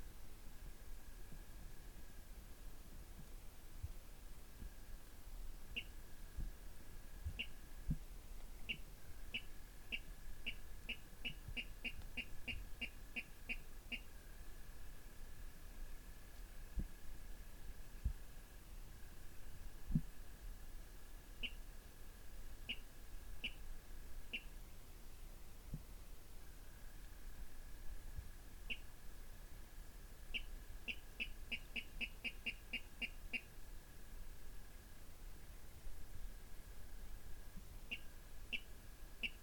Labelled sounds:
Water Rail (Rallus aquaticus)
- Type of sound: song